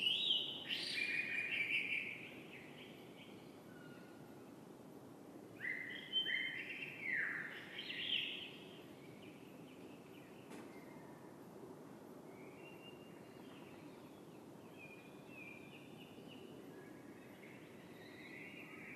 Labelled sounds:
Chinese Blackbird (Turdus mandarinus)